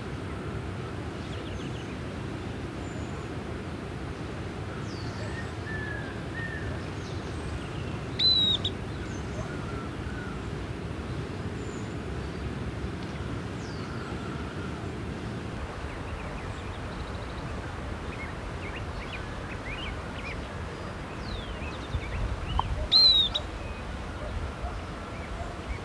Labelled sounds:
Tumbes Pewee (Contopus punensis)
- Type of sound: call